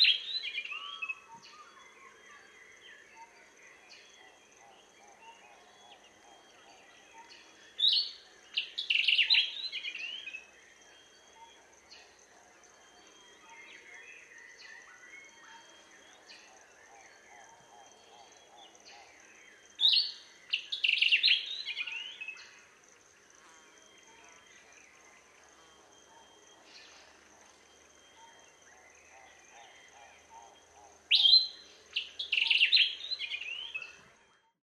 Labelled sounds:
Sombre Greenbul (Andropadus importunus)
- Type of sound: song